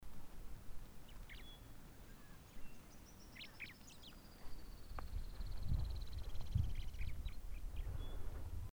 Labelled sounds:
Rusty-vented Canastero (Asthenes dorbignyi)
- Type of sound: song
- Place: Rio Seco, Yavi, Jujuy, Argentina
- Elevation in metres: 3500
- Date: 2012-02-14 12:00